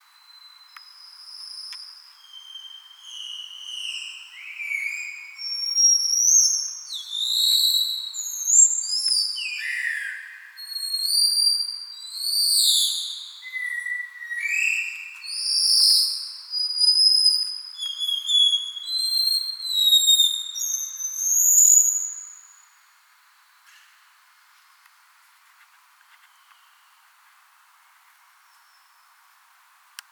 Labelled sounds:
Taiwan Whistling Thrush (Myophonus insularis)
- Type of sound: song
- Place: Taiwan (near Taipei), Taipei City, Taiwan
- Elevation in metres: 30
- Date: 2020-04-03 03:00
- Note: The record was amplified. use high-pass filter to remove the noise under 1kHz